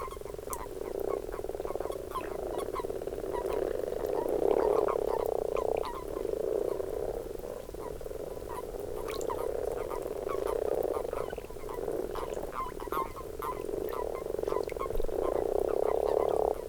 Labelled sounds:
Common Frog (Rana temporaria)
- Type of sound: advertisement call